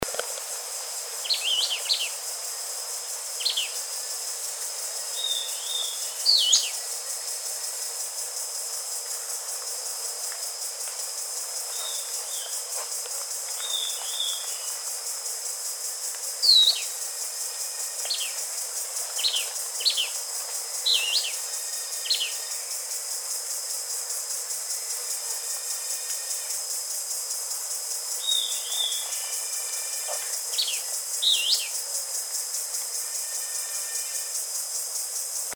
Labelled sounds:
Greenish Elaenia (Myiopagis viridicata)
- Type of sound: song
- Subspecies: viridicata
- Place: Poço Preto trail, Iguaçu NP, Parana state, Brazil
- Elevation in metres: 200
- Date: 2011-02-17 09:45
- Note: Response to playback from a trio about 7-10m up in mid and upper stories of temperate forest